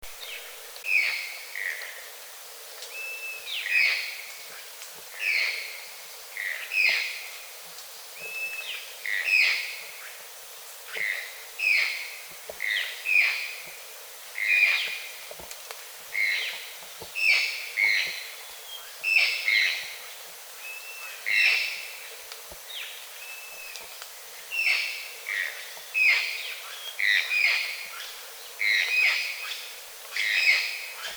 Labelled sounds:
Channel-billed Toucan (Ramphastos vitellinus)
- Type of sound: song
- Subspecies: ariel
- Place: Taquara - Belmonte, Bahia, Brazil
- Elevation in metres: 220
- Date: 2016-09-01 07:00
- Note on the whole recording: FCF01820 - Fonoteca Casa da Floresta